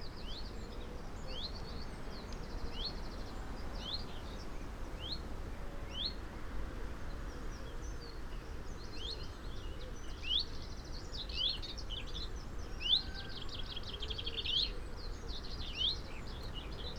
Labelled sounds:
Common Chiffchaff (Phylloscopus collybita)